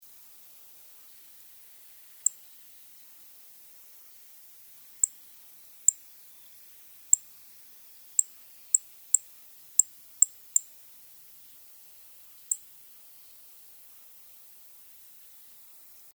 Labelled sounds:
Bell's Sparrow (Artemisiospiza belli)
- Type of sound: call
- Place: Proctor Valley Rd, San Diego County, California, United States
- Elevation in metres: 170
- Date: 2022-02-17 08:04